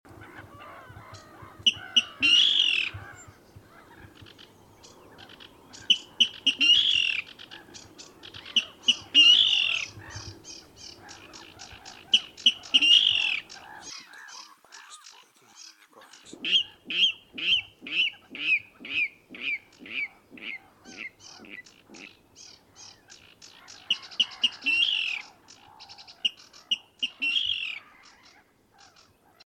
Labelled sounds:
Water Rail (Rallus aquaticus)
- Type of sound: call
- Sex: female, male
- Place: Rauvolanlahti, Kaarina, Finland
- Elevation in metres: 0
- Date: 2008-05-26